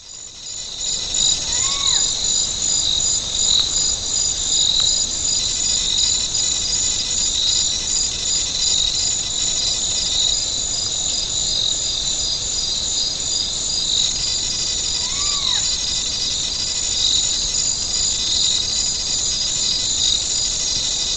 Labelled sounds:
Black-and-white Owl (Strix nigrolineata)
- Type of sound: song
- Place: Guáquira, San Felipe, Yaracuy, Venezuela
- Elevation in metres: 110
- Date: 2016-04-22 19:56
- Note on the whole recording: Interior del bosque húmedo, dosel